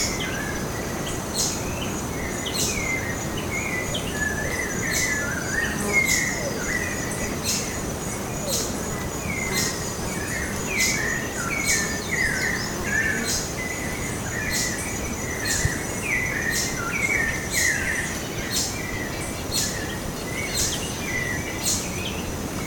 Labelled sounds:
Buff-browed Foliage-gleaner (Syndactyla rufosuperciliata)
- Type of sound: call